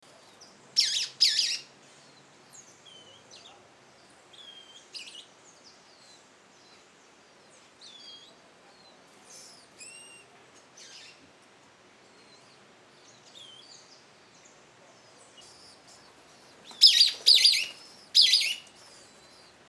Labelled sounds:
Rusty-margined Flycatcher (Myiozetetes cayanensis)
- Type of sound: call
- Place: Zanjón del Burro, Cali, Valle del Cauca, Colombia
- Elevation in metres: 950
- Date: 2018-08-03 07:30